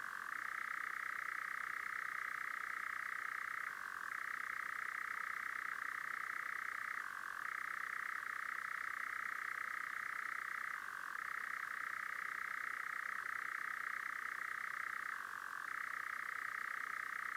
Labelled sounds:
European Nightjar (Caprimulgus europaeus)
- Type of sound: song